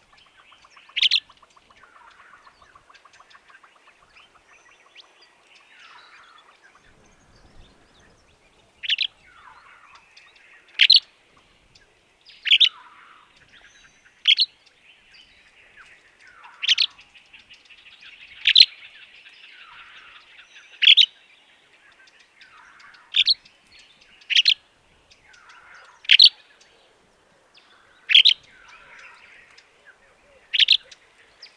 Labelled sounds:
Brown-tailed Rock Chat (Oenanthe scotocerca)
- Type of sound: song